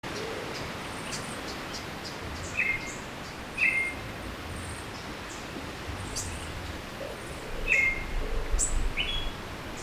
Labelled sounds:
Red-legged Thrush (Turdus plumbeus)
- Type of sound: song
- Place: Puerto Plata, Dominican Republic
- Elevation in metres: 60
- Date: 2015-01-24 14:00